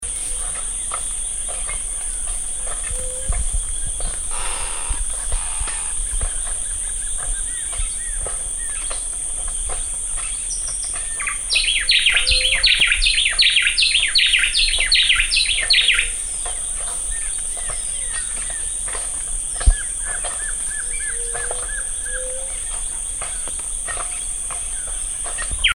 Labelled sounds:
Buff-breasted Wren (Cantorchilus leucotis)
- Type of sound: song
- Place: Coloso, Sucre, Montes de Maria, Colombia
- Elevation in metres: 300
- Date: 2011-08-08 08:00